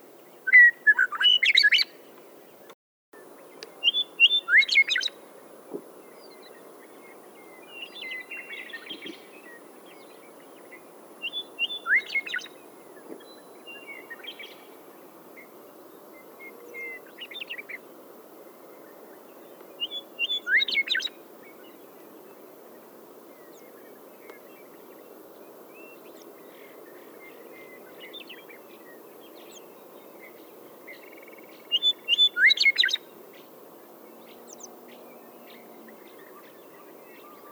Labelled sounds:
Western Meadowlark (Sturnella neglecta)